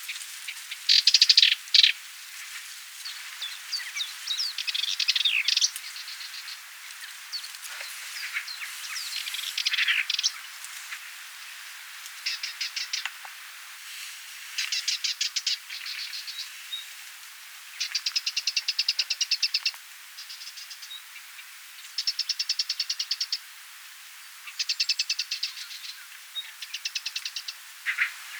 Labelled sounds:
Sardinian Warbler (Curruca melanocephala)
- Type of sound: alarm call
- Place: Vauvert, Gard, Occitanie, France
- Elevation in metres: 0
- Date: 2017-02-24 17:00